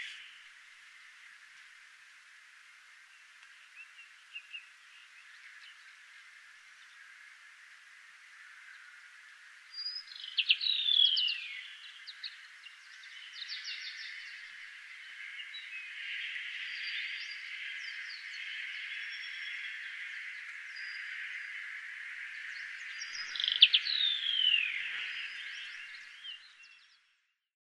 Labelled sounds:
African Rock Pipit (Anthus crenatus)
- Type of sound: song